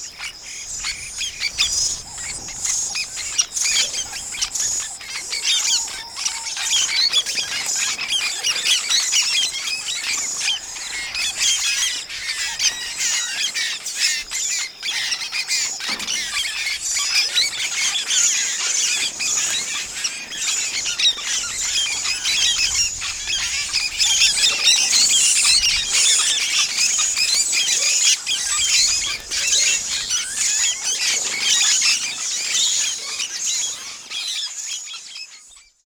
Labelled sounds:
Black-capped Social Weaver (Pseudonigrita cabanisi)
- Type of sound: call